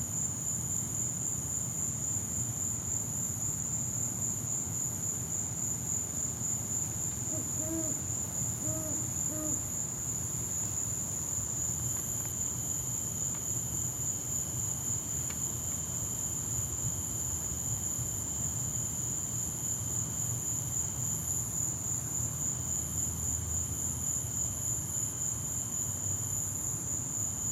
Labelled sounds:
Great Horned Owl (Bubo virginianus)
- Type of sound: song